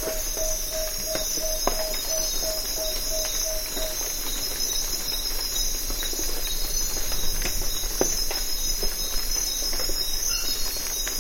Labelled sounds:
Tawny-bellied Screech Owl (Megascops watsonii)
- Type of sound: song